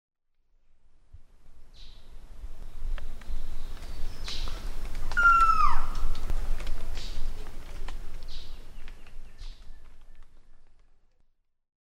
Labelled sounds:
Black-headed Berryeater (Carpornis melanocephala)
- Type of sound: song
- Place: Sitio Veravinha, Juquitiba, São Paulo, Brazil
- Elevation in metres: 600